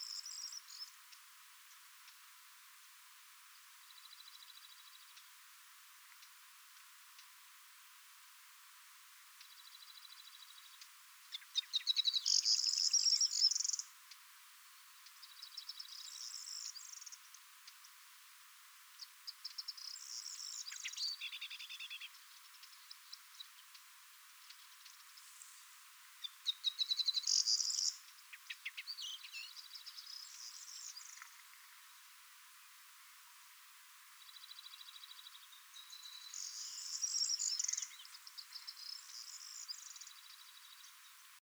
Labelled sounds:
Corn Bunting (Emberiza calandra)
- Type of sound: song